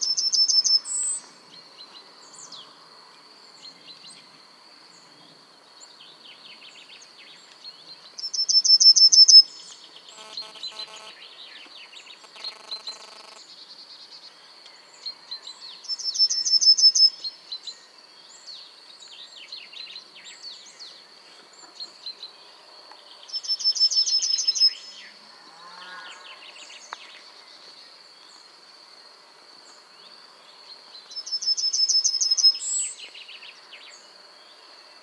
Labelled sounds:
Yellowhammer (Emberiza citrinella)
- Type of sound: song